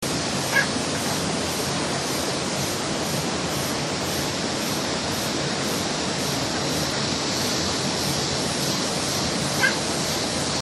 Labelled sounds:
Brazilian Merganser (Mergus octosetaceus)
- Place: São Roque de Minas, Minas Gerais, Brazil
- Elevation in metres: 1000
- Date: 2006-11-27